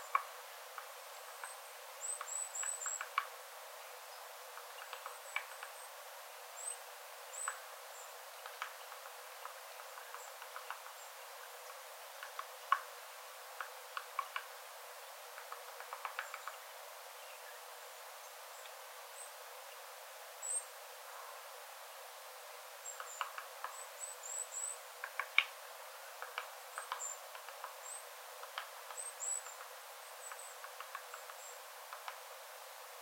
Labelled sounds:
Great Spotted Woodpecker (Dendrocopos major)
- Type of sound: drumming